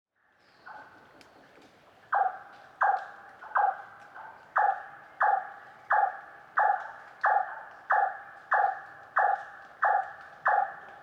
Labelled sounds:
Large-tailed Nightjar (Caprimulgus macrurus)
- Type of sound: song
- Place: Bardiya National Park, Bardiya, Lumbini Province, Nepal
- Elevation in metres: 170
- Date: 2023-02-26 21:30